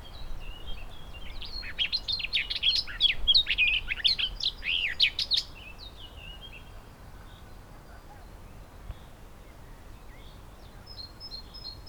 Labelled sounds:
Barred Warbler (Curruca nisoria)
- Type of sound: song